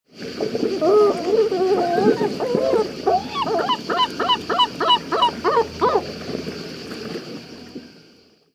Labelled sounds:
Yellow-legged Gull (Larus michahellis)
- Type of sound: call
- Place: Općina Pag, Zadarska županija, Croatia
- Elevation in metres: 110
- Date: 2021-08-18 21:00